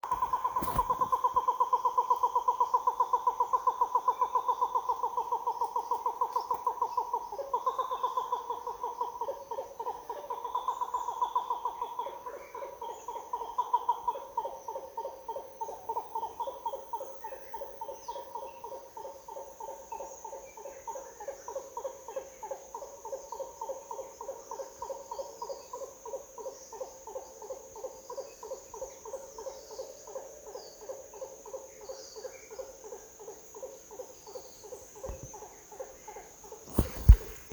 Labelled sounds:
Great Blue Turaco (Corythaeola cristata)
- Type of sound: duet
- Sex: female, male
- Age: adult
- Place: Minziro, Bukoba Rural, Kagera Region, Tanzania
- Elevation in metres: 1200
- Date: 2023-02-07 12:00